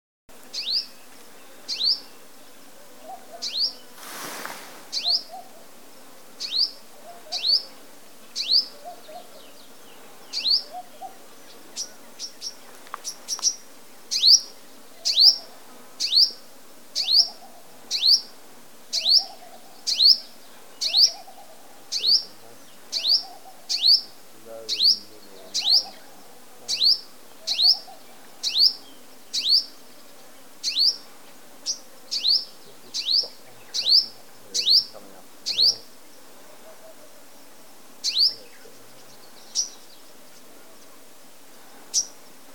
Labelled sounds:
Purple Sunbird (Cinnyris asiaticus)
- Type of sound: call
- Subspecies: brevirostris
- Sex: male
- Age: adult
- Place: Al Batinah South Governorate, Oman
- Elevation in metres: 380
- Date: 2022-03-07 07:00